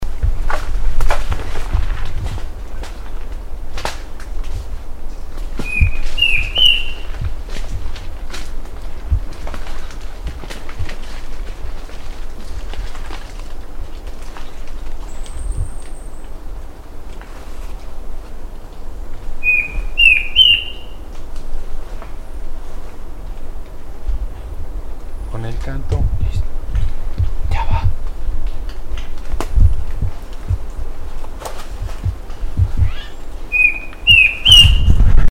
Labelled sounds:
Cundinamarca Antpitta (Grallaria kaestneri)
- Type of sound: song
- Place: Municipio El Calvario (Meta), Colombia
- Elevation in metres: 2100
- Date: 2012-03-03 07:05